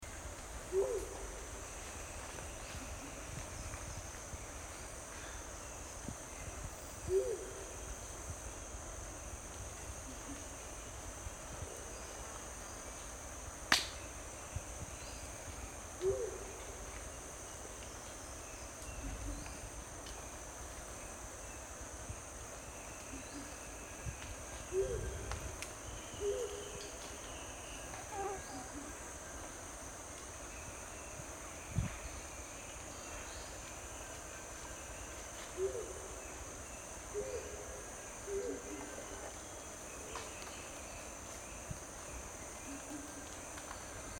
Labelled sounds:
Ivory-billed Coucal (Centropus menbeki)
- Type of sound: call
- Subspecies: menbeki
- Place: Vanapa River area, Central Province, Papua New Guinea
- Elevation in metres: 30
- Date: 1996-08-02